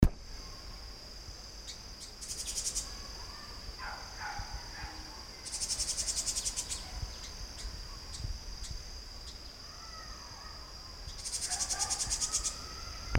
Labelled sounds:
Grey-green Scrubwren (Aethomyias arfakianus)
- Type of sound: call
- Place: Syoubri, Arfak Mountains, Indonesia
- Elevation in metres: 1600
- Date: 2018-10-16 09:00